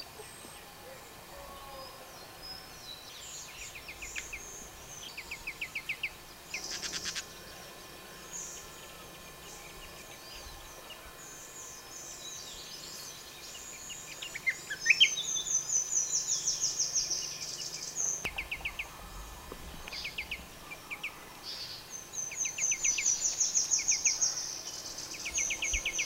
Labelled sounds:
Archbold's Newtonia (Newtonia archboldi)
- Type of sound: song